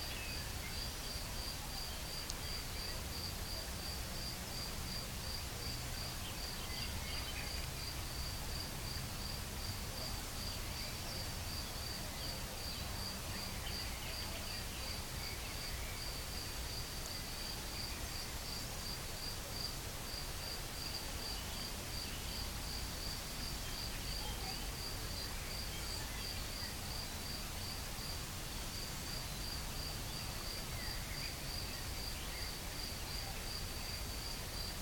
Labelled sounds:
Common Cuckoo (Cuculus canorus)
- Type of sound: song